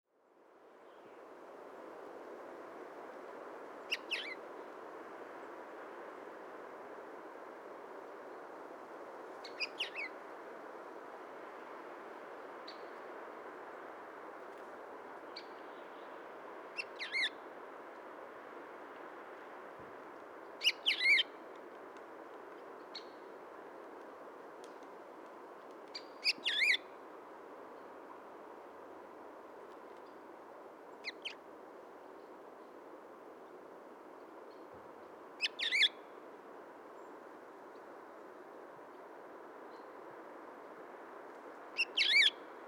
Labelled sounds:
Tenerife Blue Chaffinch (Fringilla teydea)
- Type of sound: call
- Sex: male
- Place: Los Lajas, Tenerife, Canarias, Spain
- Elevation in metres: 2000
- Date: 2016-12-28 08:51